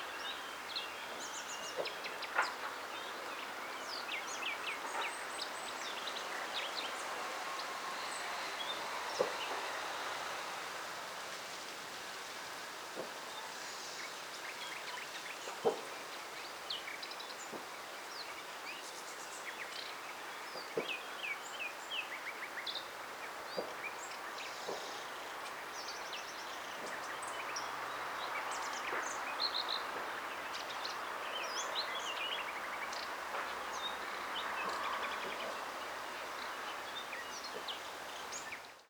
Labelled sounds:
Common Nightingale (Luscinia megarhynchos)
- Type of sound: song